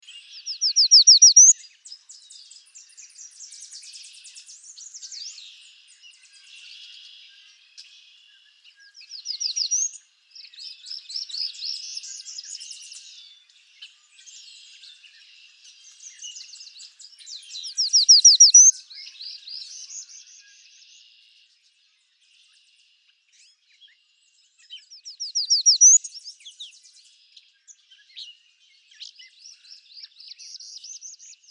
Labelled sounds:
American Redstart (Setophaga ruticilla)
- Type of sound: song
- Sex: male
- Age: adult
- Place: Tawas Point State Park (near East Tawas), Iosco County, Michigan, United States
- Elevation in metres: 180
- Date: 2023-05-18 11:33
- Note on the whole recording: adult male; different from any recorded before; interval shortened at 2:11 for more songs, but focused on the Parula, so not as good; shortened at 3:19, a few more good songs, 1-2 m up inside a willow clump; quality highly variable, A-C